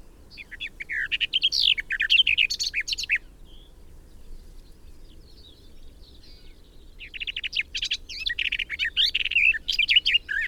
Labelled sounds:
Garden Warbler (Sylvia borin)
- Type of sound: song